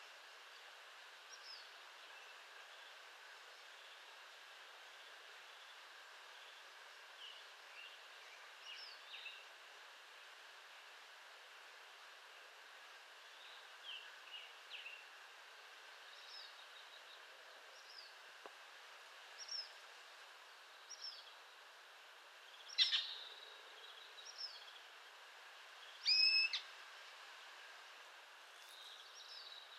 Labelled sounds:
Eared Quetzal (Euptilotis neoxenus)